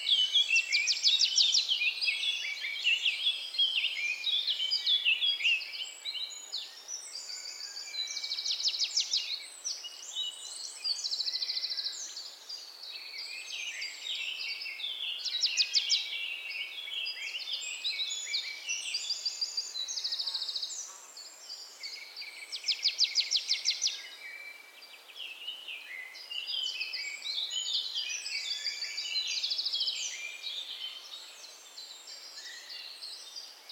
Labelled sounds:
Marsh Tit (Poecile palustris)
- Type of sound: song